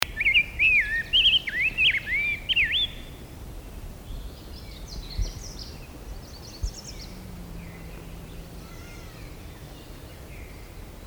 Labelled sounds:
Rose-breasted Grosbeak (Pheucticus ludovicianus)
- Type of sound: song
- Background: Common Yellowthroat (Geothlypis trichas)
- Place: New York (near Ashville), Watts Flats Wildlife Management Area Chautauqua County, New York, United States
- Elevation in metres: 440
- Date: 2017-05-16 10:00
- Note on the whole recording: No filtering or noise reduction used